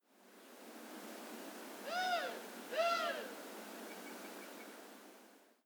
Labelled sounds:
Eurasian Collared Dove (Streptopelia decaocto)
- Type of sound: flight call
- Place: Tychy Hetmańska (near Tychy), Tychy, śląskie, Poland
- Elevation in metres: 260
- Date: 2020-01-01 07:53
- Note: Urban area, in the garden, high pass filter 250 Hz 48 dB, ZOOM H1n